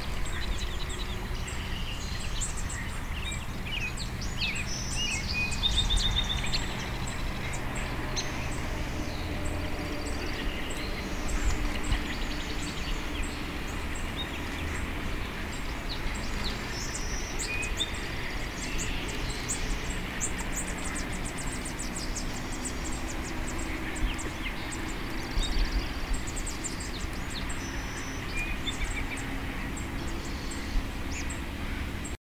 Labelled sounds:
American Yellow Warbler (Setophaga aestiva)